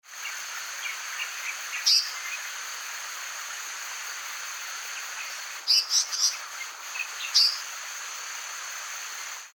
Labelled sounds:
African Paradise Flycatcher (Terpsiphone viridis)
- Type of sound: alarm call
- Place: Buhoma, Bwindi Impenetrable Forest, Uganda
- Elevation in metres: 1500
- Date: 2015-03-02 08:25